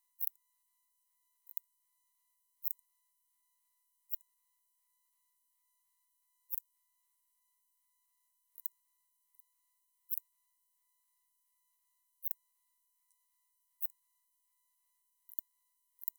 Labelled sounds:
Mediterranean Katydid (Phaneroptera nana)